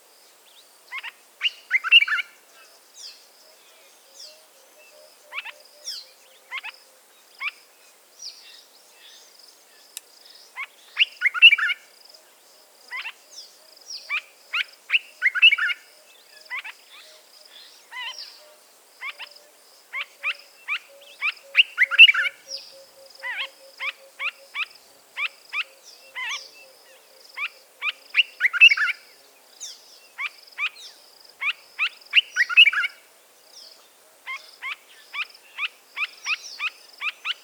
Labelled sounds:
Dark-capped Bulbul (Pycnonotus tricolor)
- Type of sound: song